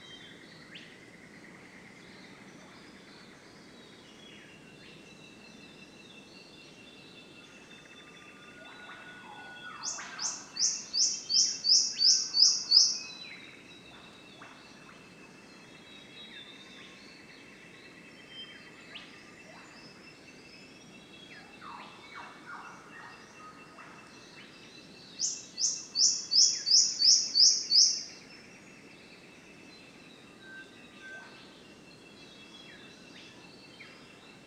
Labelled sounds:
Rufous Scrubbird (Atrichornis rufescens)